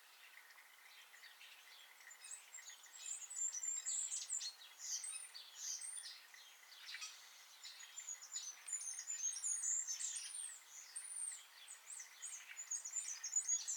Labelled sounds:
Goldcrest (Regulus regulus)
- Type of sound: song